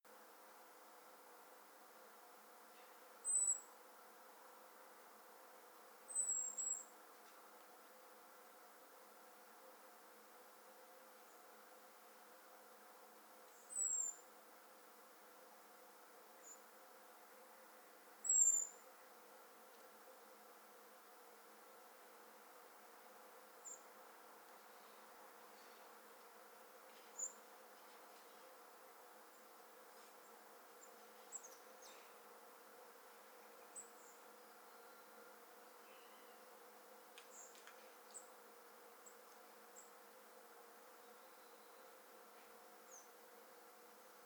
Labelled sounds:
European Robin (Erithacus rubecula)
- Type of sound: alarm call
- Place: Arnhem, Arnhem, Gelderland, Netherlands
- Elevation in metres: 40
- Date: 2016-11-03 07:09